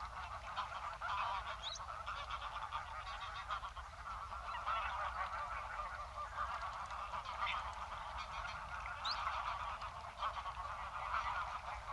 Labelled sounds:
Greylag Goose (Anser anser)